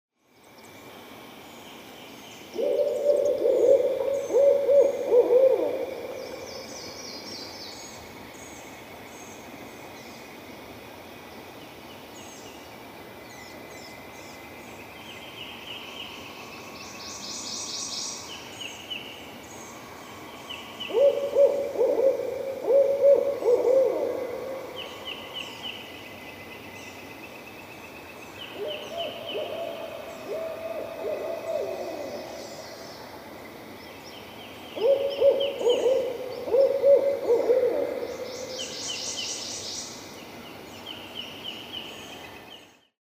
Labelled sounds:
Barred Owl (Strix varia)
- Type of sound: call
- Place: Heron Pond Preserve, Shawnee National Forest, Johnson County, Illinois, United States
- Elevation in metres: 140
- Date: 2015-06-08 16:32
- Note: cypress swamp